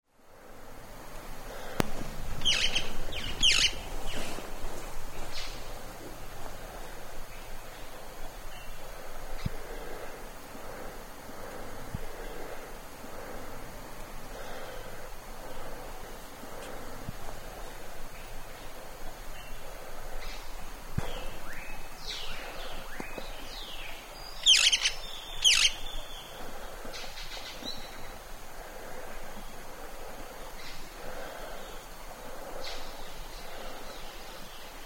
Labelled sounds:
Boat-billed Flycatcher (Megarynchus pitangua)
- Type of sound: call
- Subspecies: mexicanus
- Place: Motagua Valley, Guatemala
- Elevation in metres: 300
- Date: 2011-01-11 07:00
- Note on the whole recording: Dry tropical forest along river bottom. Filtered below 400 Hz